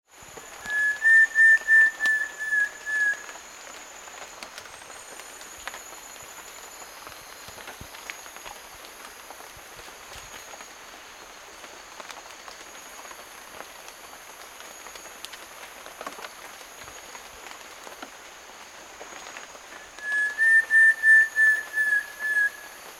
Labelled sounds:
Streak-chested Antpitta (Hylopezus perspicillatus)
- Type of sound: song
- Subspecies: periophthalmicus
- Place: Playa de Oro, Esmeraldas, Ecuador
- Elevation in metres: 100
- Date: 2008-11-24 08:22
- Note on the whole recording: Song delivered from a fallen log in old-growth rainforest. After human whistled imitation